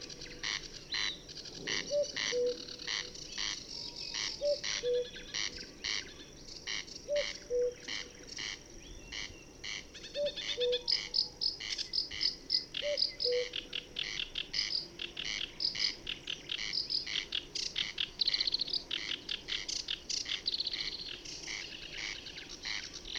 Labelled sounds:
Corn Crake (Crex crex)
- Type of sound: song